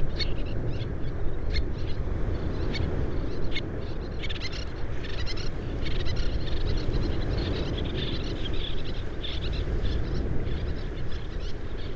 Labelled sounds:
Little Tern (Sternula albifrons)
- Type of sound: flight call